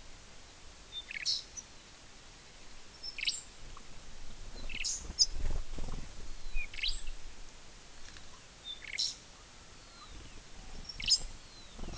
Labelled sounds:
Rufous Songlark (Cincloramphus mathewsi)
- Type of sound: song